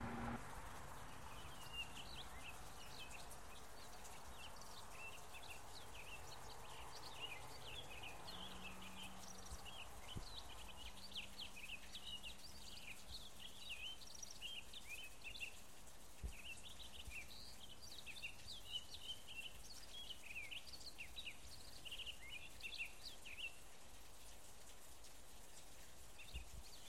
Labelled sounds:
Townsend's Solitaire (Myadestes townsendi)
- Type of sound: song
- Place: Monarch Pass, Saguache County, Colorado, United States
- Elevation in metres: 3000
- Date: 2016-04-08 11:45